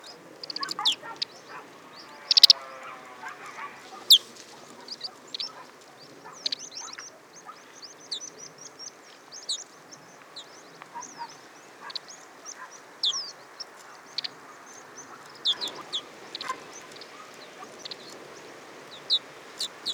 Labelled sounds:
Lapland Longspur (Calcarius lapponicus)
- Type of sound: call, flight call
- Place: Marck, Pas-de-Calais, Hauts-de-France, France
- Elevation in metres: 0
- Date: 2020-10-03 14:00